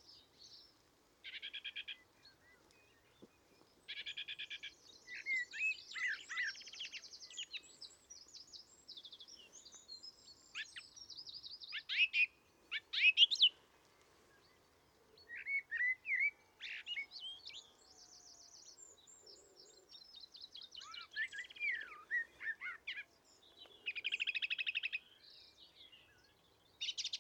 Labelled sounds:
Song Thrush (Turdus philomelos)
- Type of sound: song